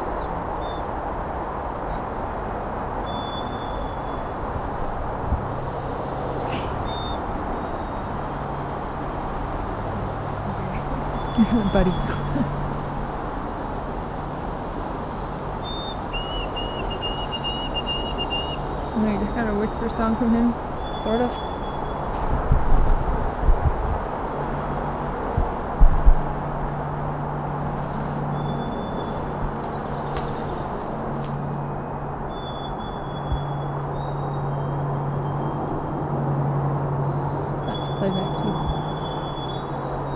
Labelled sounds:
White-throated Sparrow (Zonotrichia albicollis)
- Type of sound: song